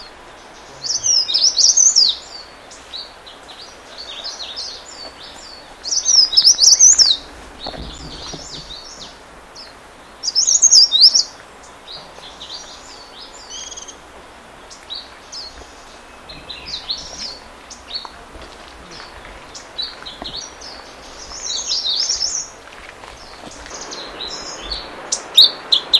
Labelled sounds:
Claudia's Leaf Warbler (Phylloscopus claudiae)
- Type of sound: call, song
- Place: Longcanggou, Yingjing, Sichuan, China
- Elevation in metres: 1800
- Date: 2015-06-09 14:00